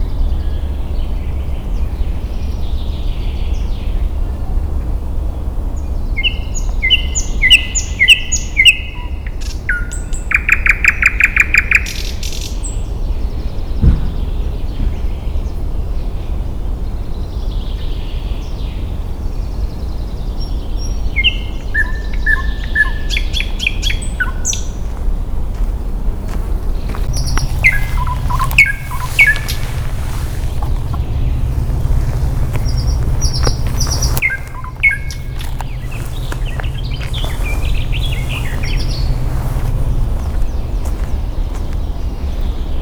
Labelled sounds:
Thrush Nightingale (Luscinia luscinia)
- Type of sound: song